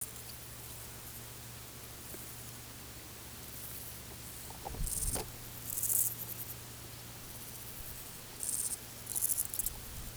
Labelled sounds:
Meadow Grasshopper (Pseudochorthippus parallelus)
- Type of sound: calling song, rivalry song
- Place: Belgium, Mortehan, Pré aux Charmes
- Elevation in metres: 300
- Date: 1994-08-23